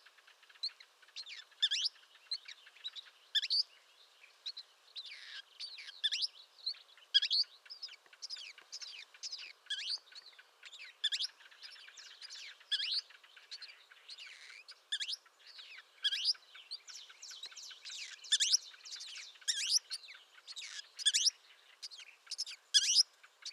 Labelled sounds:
Thick-billed Kingbird (Tyrannus crassirostris)